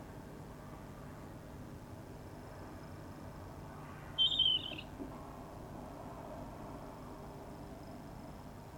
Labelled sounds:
Water Rail (Rallus aquaticus)
- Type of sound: nocturnal flight call
- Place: Jarrow, County Durham, Great Britain, United Kingdom
- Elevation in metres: 30
- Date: 2022-06-23 02:29